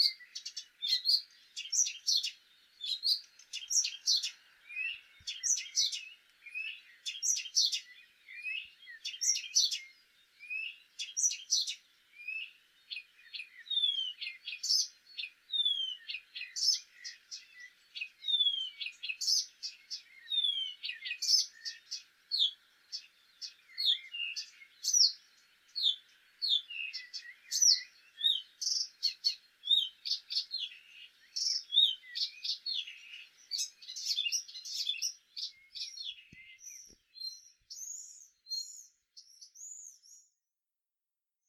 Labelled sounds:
Blyth's Reed Warbler (Acrocephalus dumetorum)
- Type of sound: song